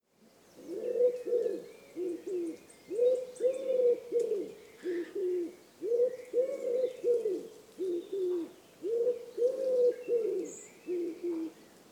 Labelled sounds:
Common Wood Pigeon (Columba palumbus)
- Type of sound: song
- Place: Milhars, Tarn, Occitanie, France
- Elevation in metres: 380
- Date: 2021-04-25 07:20